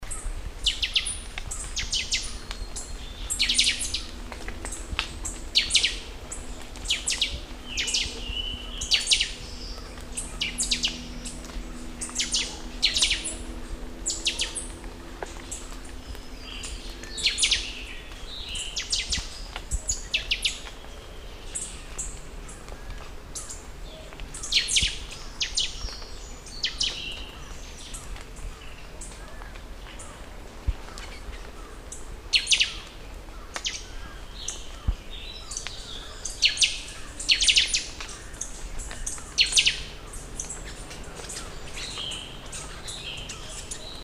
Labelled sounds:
Buffy-fronted Seedeater (Sporophila frontalis)
- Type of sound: call, song
- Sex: male
- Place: Campos do Jordão, São Paulo, Brazil
- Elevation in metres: 1600
- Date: 2013-01-26 08:00